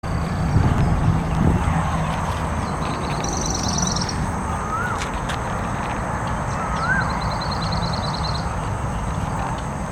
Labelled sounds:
Pallas's Grasshopper Warbler (Helopsaltes certhiola)
- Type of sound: alarm call
- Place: Tambon Hua Hin, Amphoe Hua Hin, Chang Wat Prachuap Khiri Khan, Thailand
- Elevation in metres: 10
- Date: 2016-01-18 08:30